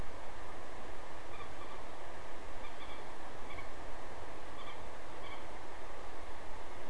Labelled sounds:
Common Moorhen (Gallinula chloropus)
- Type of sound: nocturnal flight call
- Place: Bieszczady Mts., Gmina Cisna, leski, Podkarpackie Voivodeship, Poland
- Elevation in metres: 650
- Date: 2020-05-05 0:45
- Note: automatic record - SM4